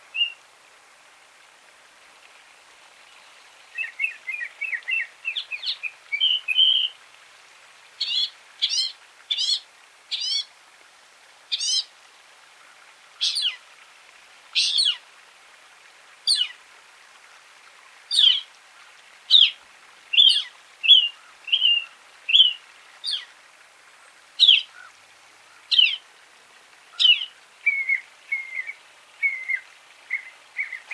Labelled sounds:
Northern Mockingbird (Mimus polyglottos)
- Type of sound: song